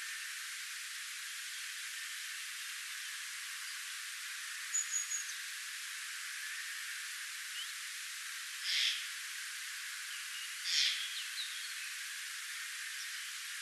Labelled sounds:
Eurasian Jay (Garrulus glandarius)